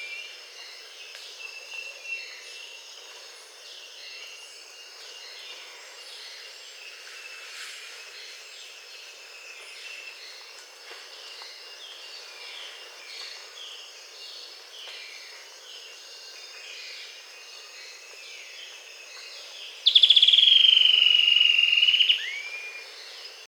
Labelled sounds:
Spix's Woodcreeper (Xiphorhynchus spixii)
- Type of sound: song